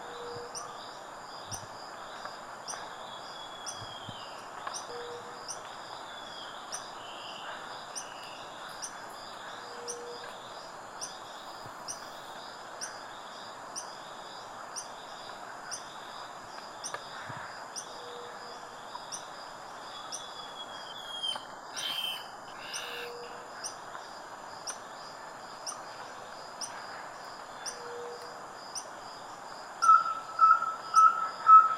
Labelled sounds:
Rusty-belted Tapaculo (Liosceles thoracicus)
- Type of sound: song